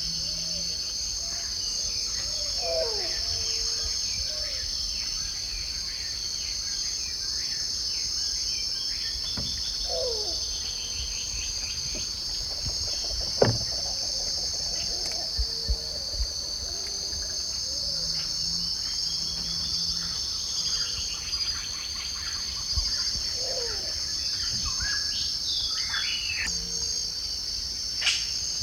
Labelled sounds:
Zigzag Heron (Zebrilus undulatus)
- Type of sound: call